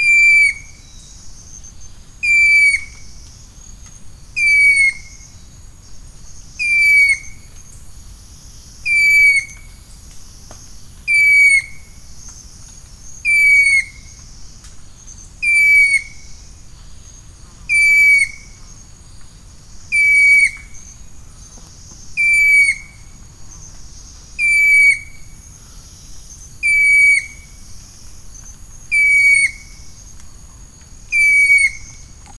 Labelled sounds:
Rufous-crowned Antpitta (Pittasoma rufopileatum)
- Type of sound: song